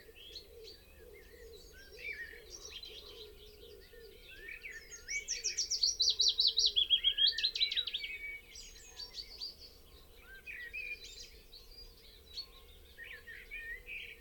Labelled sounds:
Willow Warbler (Phylloscopus trochilus)
- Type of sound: song